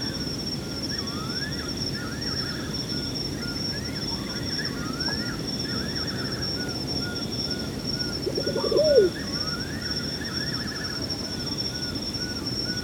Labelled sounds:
Southern White-faced Owl (Ptilopsis granti)
- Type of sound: song